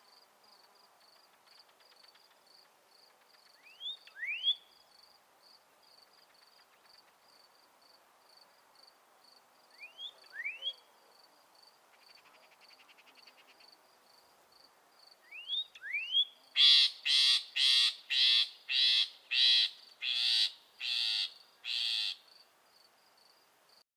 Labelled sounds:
Loggerhead Shrike (Lanius ludovicianus)
- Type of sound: call